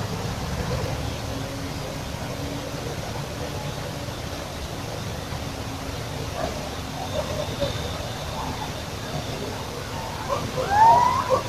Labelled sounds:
Little Owl (Athene noctua)
- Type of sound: song